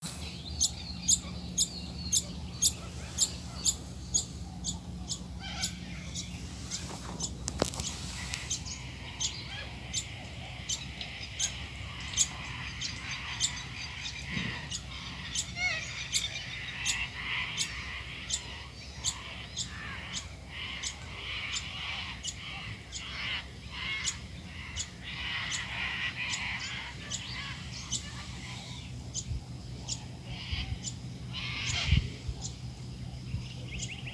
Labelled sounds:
Brown Honeyeater (Lichmera indistincta)
- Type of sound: begging call
- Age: nestling
- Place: Muirhead, City of Darwin, Northern Territory, Australia
- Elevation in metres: 20
- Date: 2022-08-20 07:43
- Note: begging call of young bird